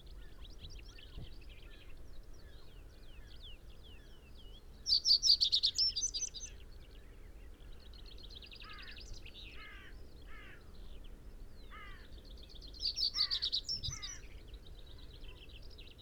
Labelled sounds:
Common Reed Bunting (Emberiza schoeniclus)
- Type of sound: song